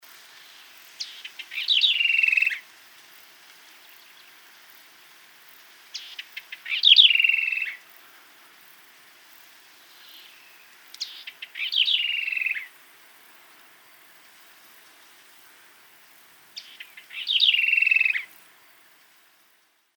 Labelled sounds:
House Wren (Troglodytes aedon)
- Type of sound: song
- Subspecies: musculus
- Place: Chapada Diamantina. Pai Inácio/Lençois trail, Brazil
- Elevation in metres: 900
- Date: 2004-03-28 09:51
- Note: Trail to Lençóis. Campo rupestre